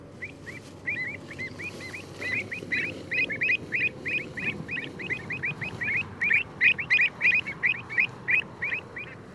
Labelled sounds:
Pied Avocet (Recurvirostra avosetta)
- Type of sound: flight call
- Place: Saline di Margherita di Savoia, Puglia, Italy
- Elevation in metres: 0
- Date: 2013-04-26 11:00
- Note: a group of birds